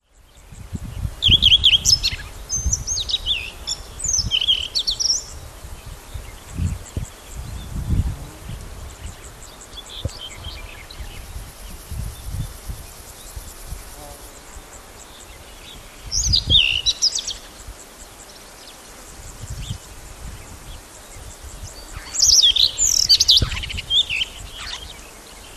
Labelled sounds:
Rufous-tailed Scrub Robin (Cercotrichas galactotes)
- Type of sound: song
- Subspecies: syriaca
- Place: Kakheti, Georgia
- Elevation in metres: 440
- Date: 2016-05-27 13:00